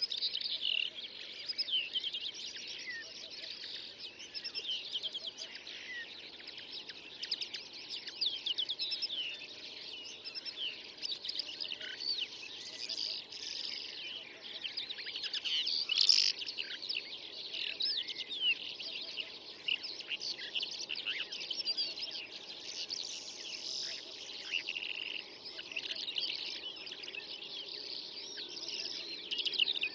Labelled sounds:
Calandra Lark (Melanocorypha calandra)